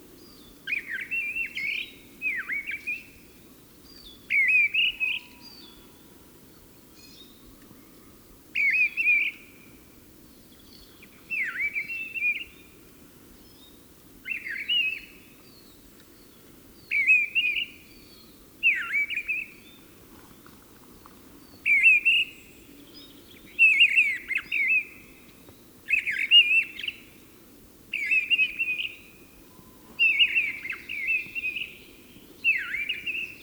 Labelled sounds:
Mistle Thrush (Turdus viscivorus)
- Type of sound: song